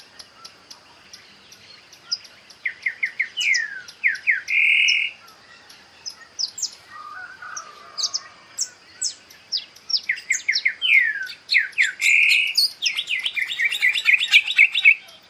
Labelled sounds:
Blue-grey Saltator (Saltator coerulescens)